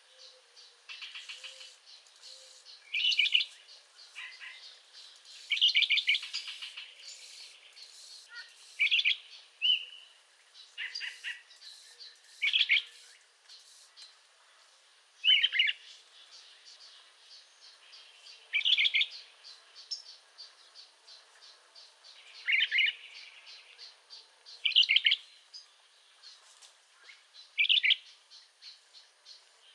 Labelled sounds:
Crissal Thrasher (Toxostoma crissale)
- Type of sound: call